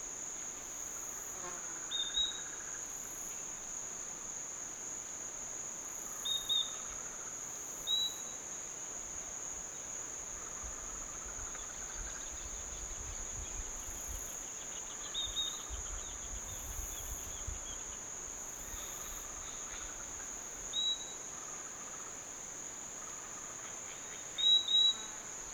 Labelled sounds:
Purple-throated Euphonia (Euphonia chlorotica)